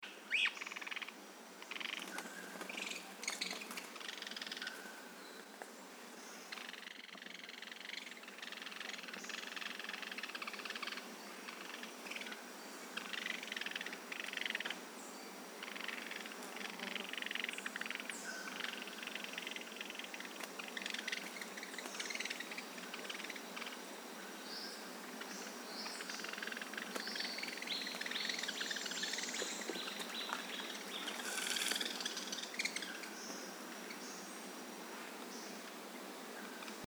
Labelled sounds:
Pale-browed Treehunter (Cichlocolaptes leucophrus)
- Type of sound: song
- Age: adult, uncertain
- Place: Reserva Biológica do Tinguá, Nova Iguaçu, RJ, Brazil
- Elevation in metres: 120
- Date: 2020-08-01 09:00